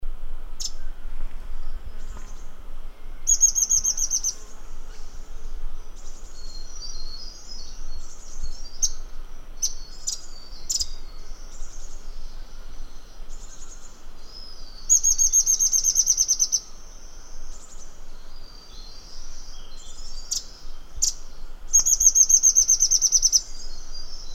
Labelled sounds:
Yellow-throated Fulvetta (Schoeniparus cinereus)
- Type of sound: call, song
- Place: Eaglenest Wildlife Sanctuary, Arunachal Pradesh, India
- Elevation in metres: 1300
- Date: 2011-04-21 13:00